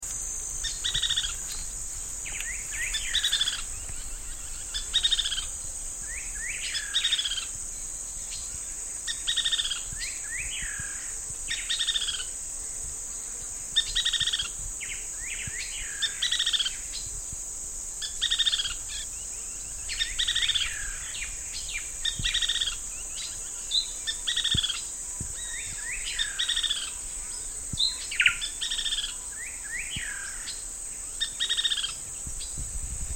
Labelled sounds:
Dark-breasted Spinetail (Synallaxis albigularis)
- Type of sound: song
- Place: San Lorenzo (pipeline track), Loreto, Peru
- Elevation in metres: 150
- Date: 2013-06-17